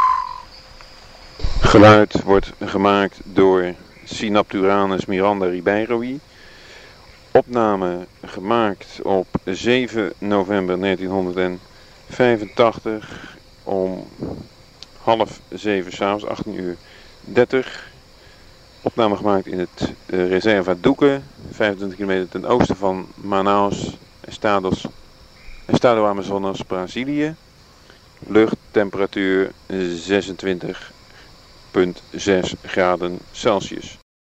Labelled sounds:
Synapturanus mirandaribeiroi